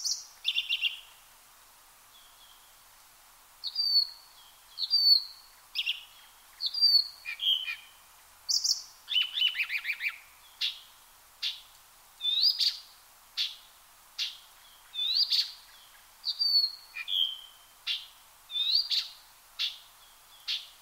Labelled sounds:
Blyth's Reed Warbler (Acrocephalus dumetorum)